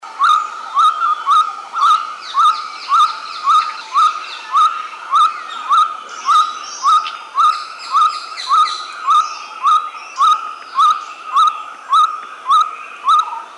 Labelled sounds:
Yellow-fronted Barbet (Psilopogon flavifrons)
- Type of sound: call
- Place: Udawattakele, Kandy, Sri Lanka
- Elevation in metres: 600
- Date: 2007-03-15 17:00
- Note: One in treetops along road to Forest Office